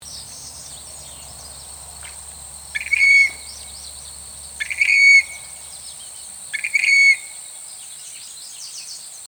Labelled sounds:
Clark's Grebe (Aechmophorus clarkii)
- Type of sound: song
- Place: Pahranagat National Wildlife Refuge, Lincoln County, Nevada, United States
- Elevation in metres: 1000
- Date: 2018-05-23 09:30
- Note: About 100ft away on lake near edge of marsh. Same individual as XC418569